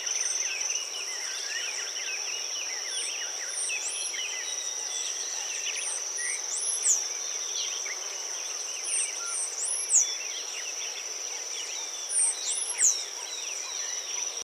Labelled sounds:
Black-capped Sparrow (Arremon abeillei)
- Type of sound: song